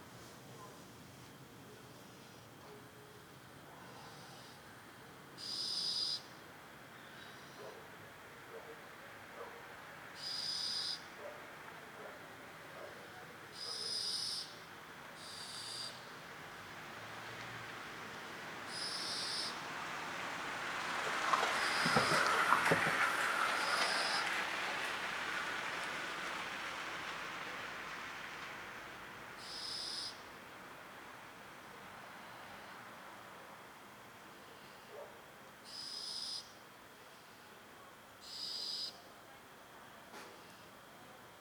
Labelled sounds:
Western Barn Owl (Tyto alba)